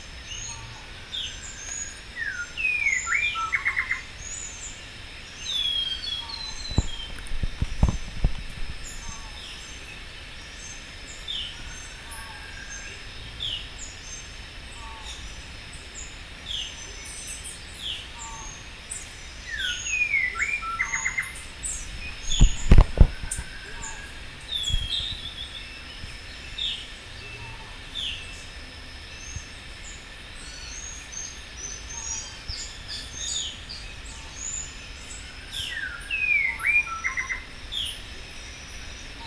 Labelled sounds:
Black-throated Wren (Pheugopedius atrogularis)
- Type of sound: song
- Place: Pocosol Station, Children´s Eternal Rainforest, Costa Rica
- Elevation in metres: 700
- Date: 2022-04-21 06:30